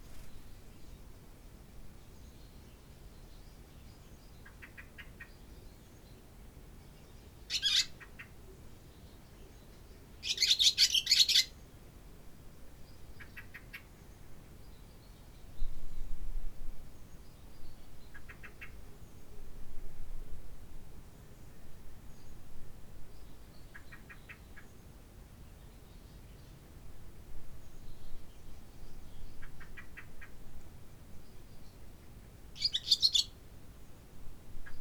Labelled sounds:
Barn Swallow (Hirundo rustica)
- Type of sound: call